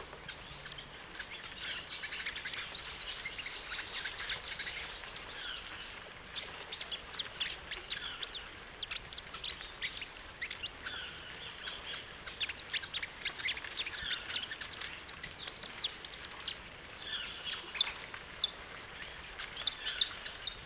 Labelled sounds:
Scarlet-browed Tanager (Heterospingus xanthopygius)
- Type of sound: song
- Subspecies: berliozi
- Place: Rio Silanche, Pedro Vicente Maldonado, Pichincha, Ecuador
- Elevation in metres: 450
- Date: 2010-09-09 11:40
- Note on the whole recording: quiet song from a bird in a fruiting tree